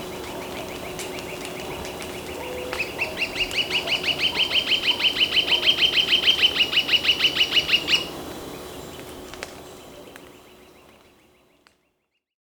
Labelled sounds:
Planalto Woodcreeper (Dendrocolaptes platyrostris)